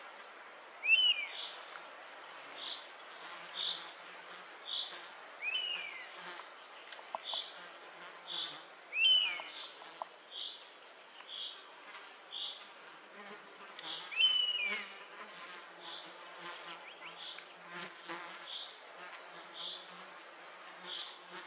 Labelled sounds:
European Honey Buzzard (Pernis apivorus)
- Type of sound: flight call
- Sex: male
- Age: adult
- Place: Snieznik Massif, Kłodzko County, Lower Silesian Voivodeship, Poland
- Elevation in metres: 1200
- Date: 2023-07-06 15:00
- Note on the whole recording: wing-clapping in 0:22